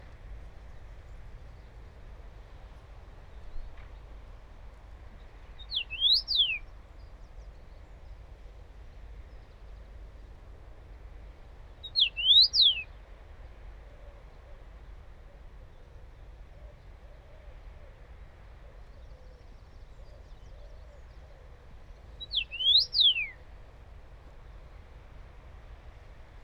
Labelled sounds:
Common Rosefinch (Carpodacus erythrinus)
- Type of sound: song
- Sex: male
- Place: Kilnsea, East Riding of Yorkshire, England, United Kingdom
- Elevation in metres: 0
- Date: 2021-06-15 12:40
- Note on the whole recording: Brown, tatty looking 2cy male singing from Willows around a small pond in sunny and force 3 SE wind conditions. Noise reduction and clipping